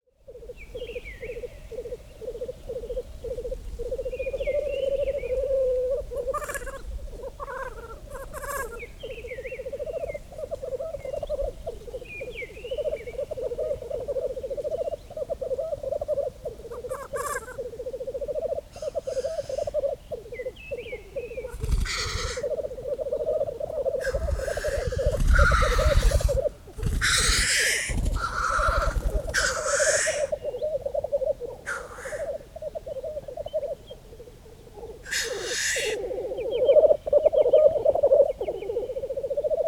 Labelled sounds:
Black Grouse (Lyrurus tetrix)
- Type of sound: song
- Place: Ludvika Municipality, Dalarna County, Sweden
- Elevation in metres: 320
- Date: 2022-06-01 00:30